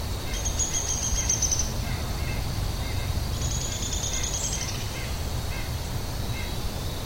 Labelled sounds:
Downy Woodpecker (Dryobates pubescens)
- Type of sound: song
- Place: Croton Point Park, Croton-on-Hudson, Westchester County, New York, United States
- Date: 2014-09-25 17:15